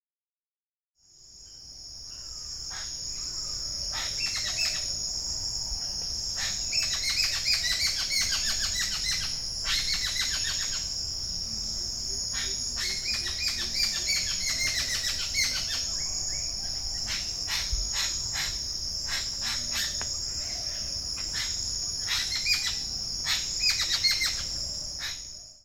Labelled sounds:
Jungle Babbler (Argya striata)
- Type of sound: call, song
- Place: Madhupur Upazila, Tangail, Dhaka Division, Bangladesh
- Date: 2015-07-02 07:00